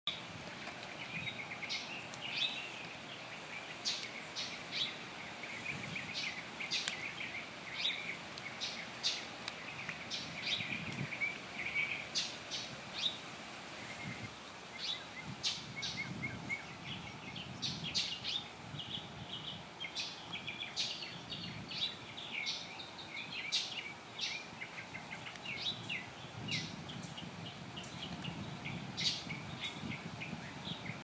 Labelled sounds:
Cuban Oriole (Icterus melanopsis)
- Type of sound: call
- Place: Guantanamo Bay Naval Station near Ferry Landing, Cuba
- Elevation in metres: 10
- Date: 2017-03-10 09:34
- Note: recording not modified, bird was singing from a palm tree as it was foraging